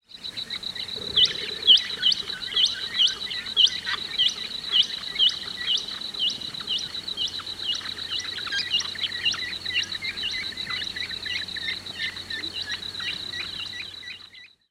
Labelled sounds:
Mulga Parrot (Psephotellus varius)
- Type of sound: flight call
- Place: White Cliffs, Central Darling Shire Council, New South Wales, Australia
- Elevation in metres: 160
- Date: 2020-08-24 17:30